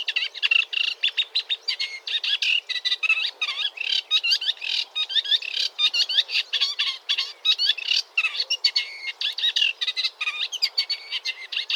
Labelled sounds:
Eurasian Reed Warbler (Acrocephalus scirpaceus)
- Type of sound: song